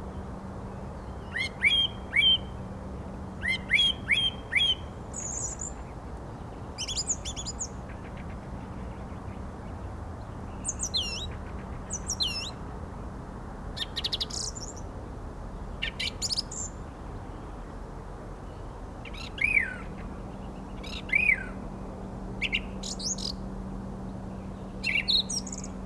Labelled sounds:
Song Thrush (Turdus philomelos)
- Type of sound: song